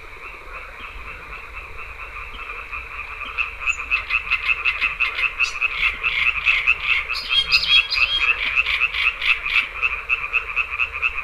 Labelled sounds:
Great Reed Warbler (Acrocephalus arundinaceus)
- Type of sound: song